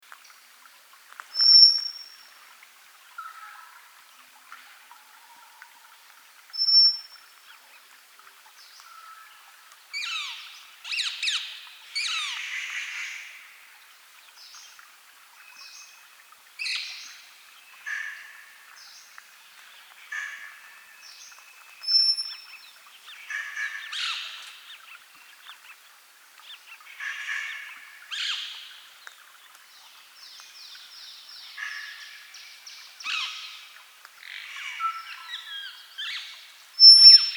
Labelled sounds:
Malabar Whistling Thrush (Myophonus horsfieldii)
- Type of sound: call
- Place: Melghat Tiger Reserve, Maharashtra, India
- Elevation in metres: 650
- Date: 2016-01-29 07:47